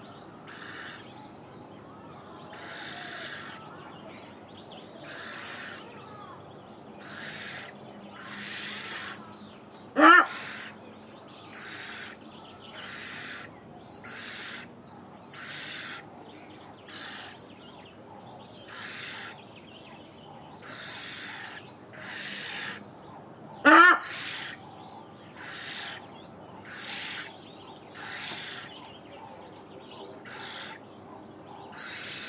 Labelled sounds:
Hadada Ibis (Bostrychia hagedash)